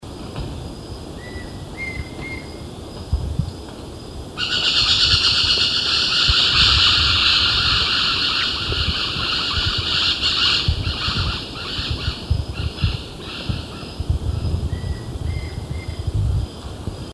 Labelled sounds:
White-breasted Parakeet (Pyrrhura albipectus)
- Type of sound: call
- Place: Morona-Santiago: w-slope Cord. de Cutucú, Ecuador
- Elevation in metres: 1865
- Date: 2002-08-19 17:20